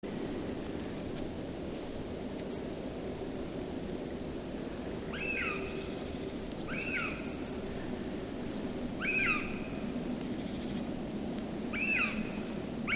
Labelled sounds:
Goldcrest (Regulus regulus)
- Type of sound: call, song
- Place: Urzhumka, Zvenigovsky District, Mari El Republic, Russian Federation
- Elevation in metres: 60
- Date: 2014-03-30 09:30